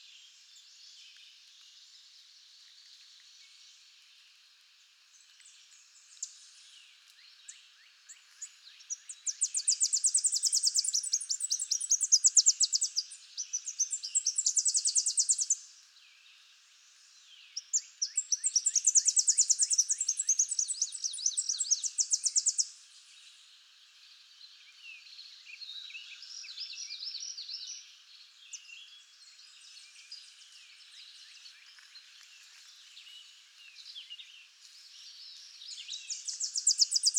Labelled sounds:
Tennessee Warbler (Leiothlypis peregrina)